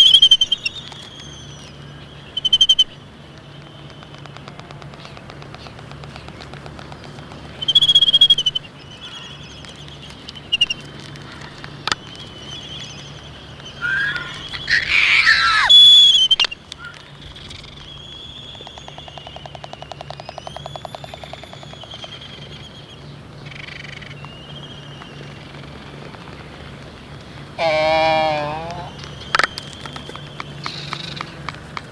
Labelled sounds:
Laysan Albatross (Phoebastria immutabilis)